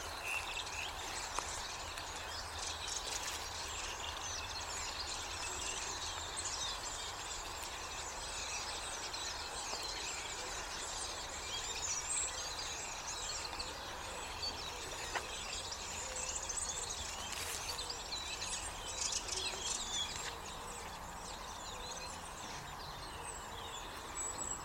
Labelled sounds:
Redwing (Turdus iliacus)
- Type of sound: call, song
- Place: Pinhal da Gelfa (near Vila Praia de Âncora), Caminha, Viana do Castelo, Portugal
- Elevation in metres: 10
- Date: 2023-02-21 10:45